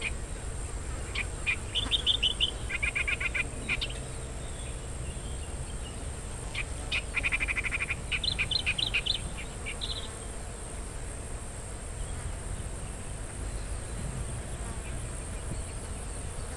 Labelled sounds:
Australian Reed Warbler (Acrocephalus australis)
- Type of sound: song